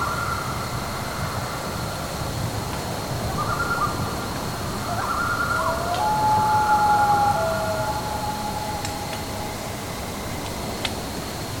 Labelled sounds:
Common Loon (Gavia immer)
- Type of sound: call